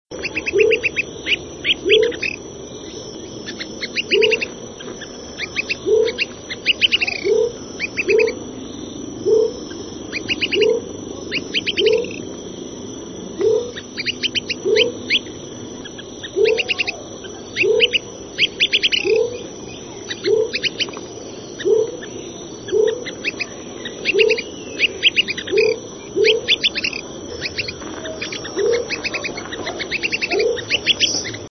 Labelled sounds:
Yellow Tyrannulet (Capsiempis flaveola)
- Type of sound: song
- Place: Itatiaia NP, RJ, Brazil
- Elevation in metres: 800
- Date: 2005-08-12 14:00